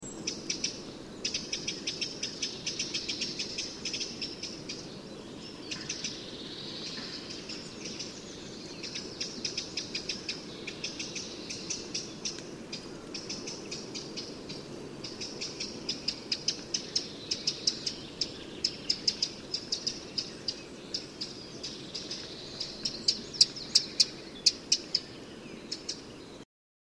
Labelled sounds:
Eurasian Wren (Troglodytes troglodytes)
- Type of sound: alarm call
- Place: Pizay, Ain, Auvergne-Rhône-Alpes, France
- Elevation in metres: 280
- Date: 2018-03-18 11:30